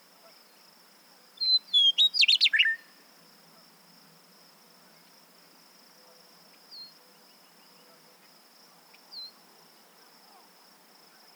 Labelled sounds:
Western Meadowlark (Sturnella neglecta)
- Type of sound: song